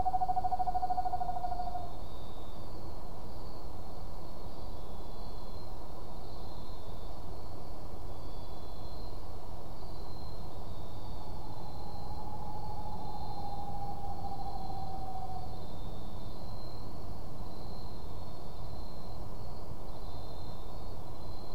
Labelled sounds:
Foothill Screech Owl (Megascops roraimae)